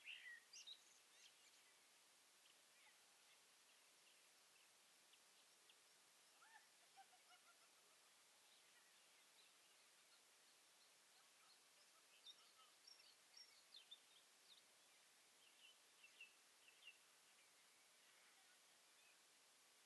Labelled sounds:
Common Blackbird (Turdus merula)
- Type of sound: song